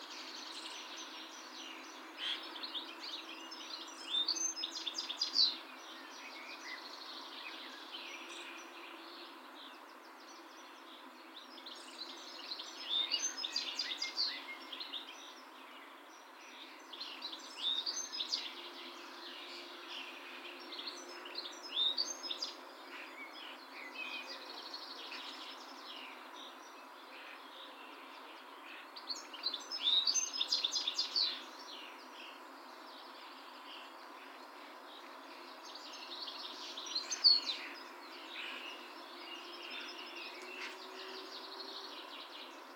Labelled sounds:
European Goldfinch (Carduelis carduelis)